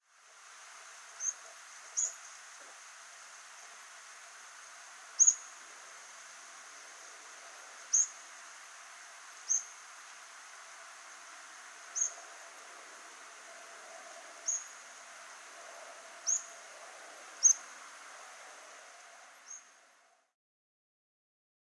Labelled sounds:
Meadow Pipit (Anthus pratensis)
- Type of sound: call, flight call
- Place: Landsort, Nynäshamn Municipality, Stockholms län, Sweden
- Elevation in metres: 10
- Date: 2021-08-29 08:00